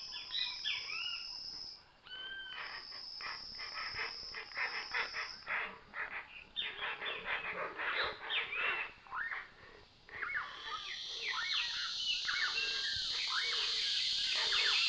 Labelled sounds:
Hoatzin (Opisthocomus hoazin)
- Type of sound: call